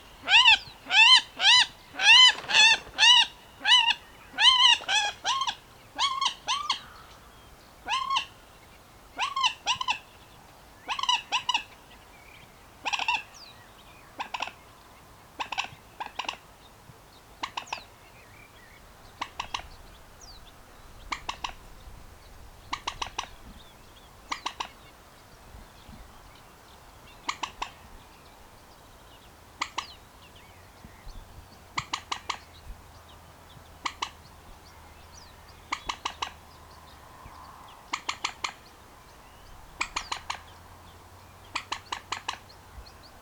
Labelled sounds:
Common Moorhen (Gallinula chloropus)
- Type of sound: alarm call
- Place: Enköping, Enköping Municipality, Uppsala län, Sweden
- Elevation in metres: 10
- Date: 2021-06-23 20:30
- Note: High pass 250 hz